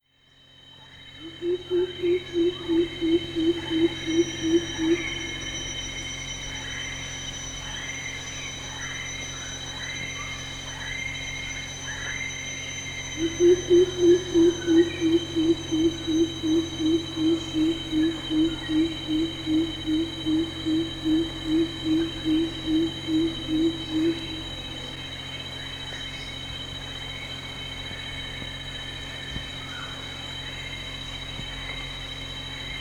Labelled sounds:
Greater Coucal (Centropus sinensis)
- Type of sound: song
- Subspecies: intermedius
- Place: Taman Negara National Park, Malaysia
- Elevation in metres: 110
- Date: 1988-02-23 11:00